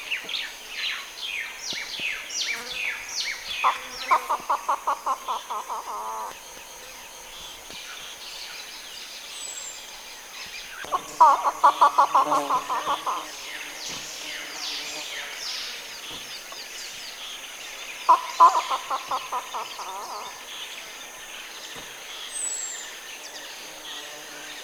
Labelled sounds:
Western Banded Snake Eagle (Circaetus cinerascens)
- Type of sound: call